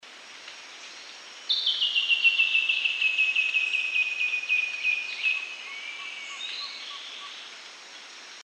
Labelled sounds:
Elegant Woodcreeper (Xiphorhynchus elegans)
- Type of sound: song
- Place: Rio Juruena, Parque Nacional do Juruena, Apiacás, Mato Grosso, Brazil
- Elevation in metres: 130
- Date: 2008-03-04 6:54
- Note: DCB 612-12j